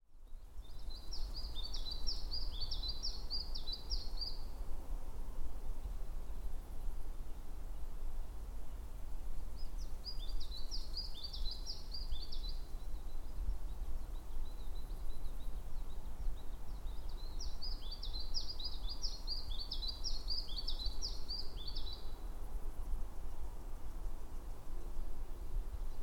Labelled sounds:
Common Chiffchaff (Phylloscopus collybita)
- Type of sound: song
- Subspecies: tristis
- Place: Shchuchinskiy, Burabay District, Akmola Province, Kazakhstan
- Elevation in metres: 400
- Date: 2022-07-09 19:30